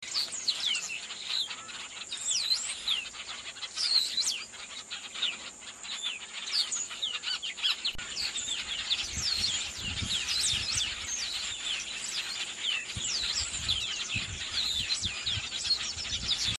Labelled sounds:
Saffron-cowled Blackbird (Xanthopsar flavus)
- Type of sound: call, song
- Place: Represa de India Muerta, Rocha, Uruguay
- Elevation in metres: 00
- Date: 2009-02-24 16:20
- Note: A forty indviduals flock